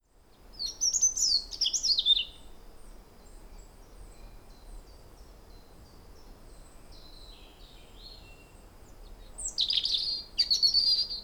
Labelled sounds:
European Robin (Erithacus rubecula)
- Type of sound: song
- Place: Trizac, Cantal, Auvergne-Rhône-Alpes, France
- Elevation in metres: 1000
- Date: 2017-05-23 14:15
- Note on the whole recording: Singing and flycatching